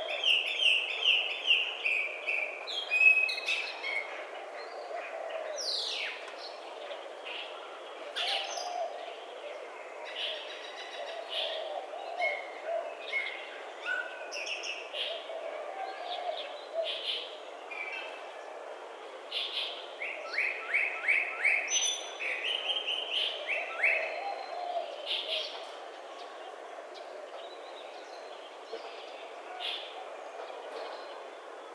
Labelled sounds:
Chinese Blackbird (Turdus mandarinus)